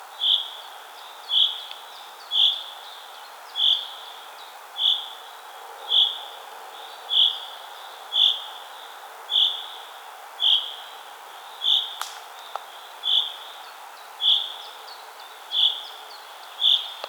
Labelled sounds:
Common Chaffinch (Fringilla coelebs)
- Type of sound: call
- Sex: male
- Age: adult
- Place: Kstovo, Kstovsky District, Nizhegorodskaya oblast', Russian Federation
- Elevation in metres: 100
- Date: 2020-05-11 15:53